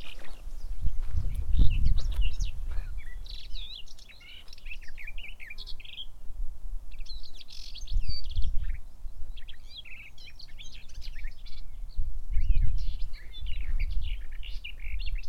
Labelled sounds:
Garden Warbler (Sylvia borin)
- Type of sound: song